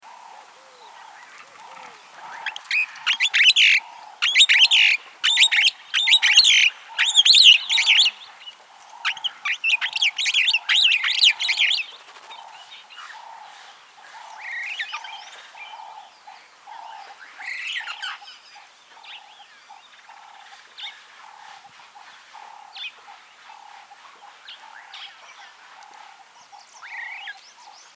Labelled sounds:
Superb Starling (Lamprotornis superbus)
- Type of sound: song
- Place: Ndutu Safari Lodge, Ngorongoro, Arusha Region, Tanzania
- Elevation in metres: 1600
- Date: 2017-11-03 07:52